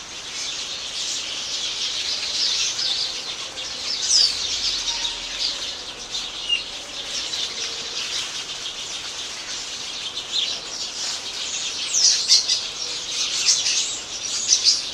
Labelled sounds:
House Sparrow (Passer domesticus)
- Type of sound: call